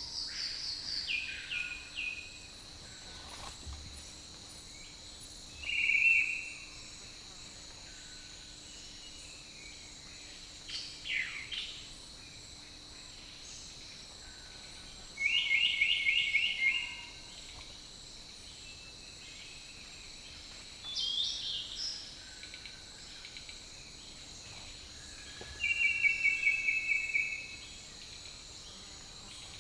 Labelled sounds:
Lawrence's Thrush (Turdus lawrencii)